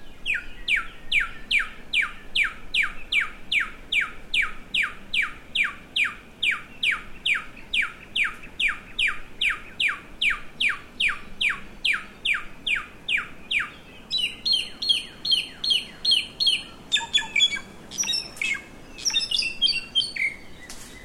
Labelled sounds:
Bare-throated Whistler (Pachycephala nudigula)
- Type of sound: song